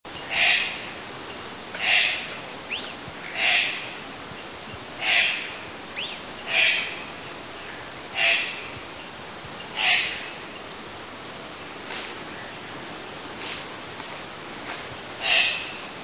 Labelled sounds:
Green-billed Toucan (Ramphastos dicolorus)
- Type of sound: song
- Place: Hotel do Ype, Itatiaia National Park, Brazil
- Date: 1997-09-07